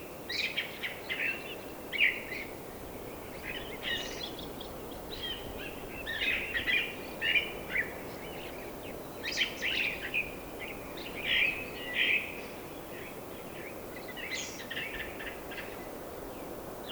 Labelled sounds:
Ring Ouzel (Turdus torquatus)
- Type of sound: song